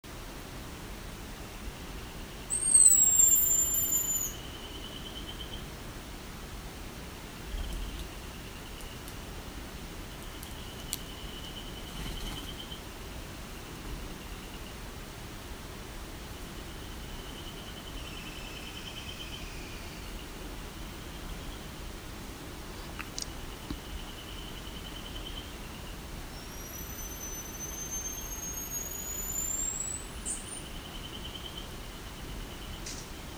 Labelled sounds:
Barred Fruiteater (Pipreola arcuata)
- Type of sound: call
- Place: Wayqecha Research Station, Manu Road, Peru
- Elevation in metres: 2900
- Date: 2018-08-24 06:30